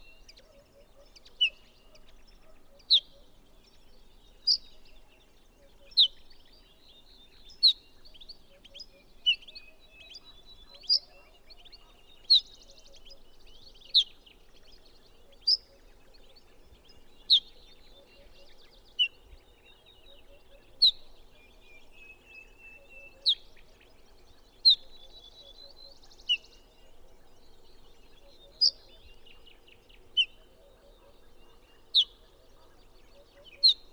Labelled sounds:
Ortolan Bunting (Emberiza hortulana)
- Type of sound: call